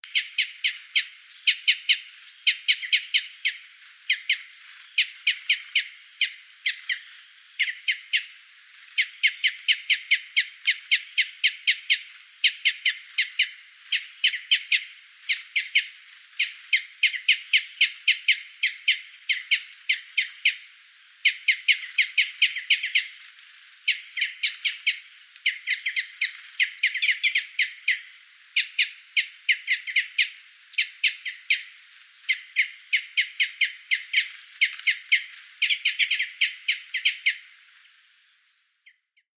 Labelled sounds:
Red Crossbill (Loxia curvirostra)
- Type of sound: call
- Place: Grünenbergpass, Bern, Switzerland
- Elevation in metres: 1600
- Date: 2016-12-27 13:30
- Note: agitated calls